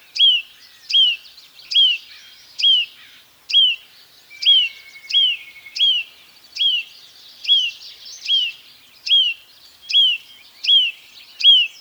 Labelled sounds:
Hutton's Vireo (Vireo huttoni)
- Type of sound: song